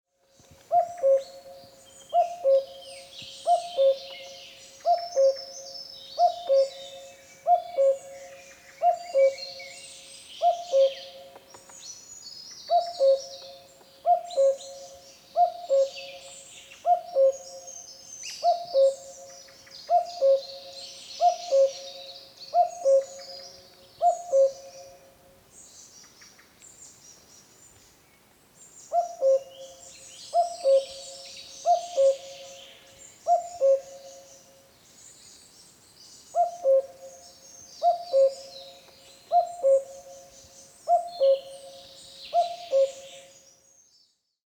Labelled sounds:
Common Cuckoo (Cuculus canorus)
- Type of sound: song
- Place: Ziarat, Golestan Province, Iran
- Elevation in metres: 1200
- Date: 2022-04-26 12:50
- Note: Same bird as XC735449. sd702 + me66